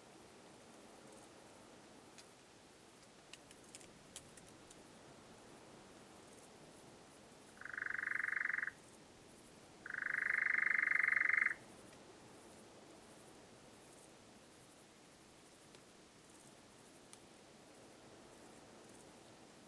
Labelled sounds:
European Nightjar (Caprimulgus europaeus)